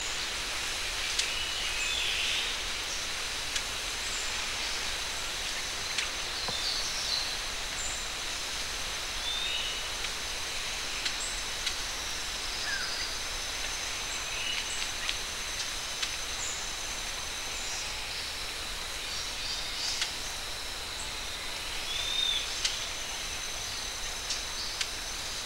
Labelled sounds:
Golden-crowned Warbler (Basileuterus culicivorus)
- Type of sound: call
- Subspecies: culicivorus
- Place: Bonampak, Chiapas, Mexico
- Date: 2003-04-10 17:00